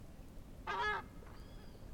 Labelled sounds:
Southern Screamer (Chauna torquata)
- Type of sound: song
- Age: adult
- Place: Piedras Blancas, La Paz Department, Entre Ríos, Entre Rios, Argentina
- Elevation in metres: 20
- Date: 2022-02-23 09:30